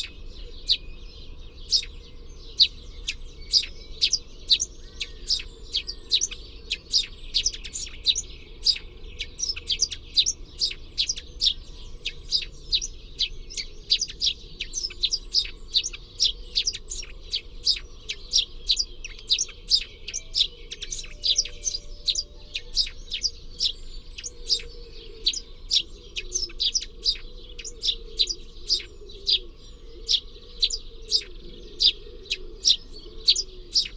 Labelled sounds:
Eurasian Tree Sparrow (Passer montanus)
- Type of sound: call